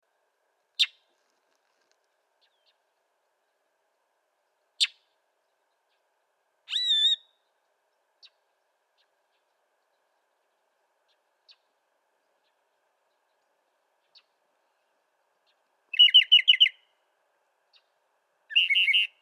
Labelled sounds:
Northern Mockingbird (Mimus polyglottos)
- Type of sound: call, imitation, song
- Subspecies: polyglottos
- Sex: male
- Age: adult
- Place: Lower Madera Campground, Big Bend Ranch State Park, Texas, United States
- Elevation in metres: 700
- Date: 2022-11-15 06:54
- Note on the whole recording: song before sunrise, still fairly dark; had been some brief song earlier; time stamp off by an hour; much mimicry